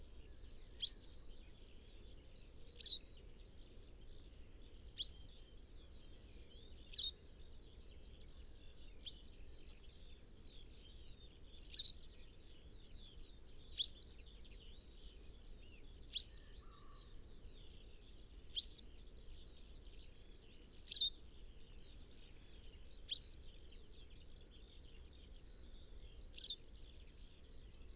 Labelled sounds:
Western Yellow Wagtail (Motacilla flava)
- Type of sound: call, flight call
- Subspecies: flavissima
- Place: Ryedale District (near West Heslerton), North Yorkshire, England, United Kingdom
- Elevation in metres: 160
- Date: 2018-07-18 05:40